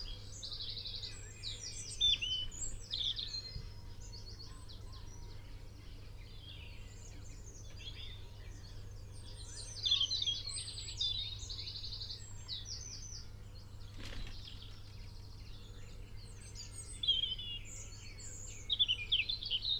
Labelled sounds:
European Robin (Erithacus rubecula)
- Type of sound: song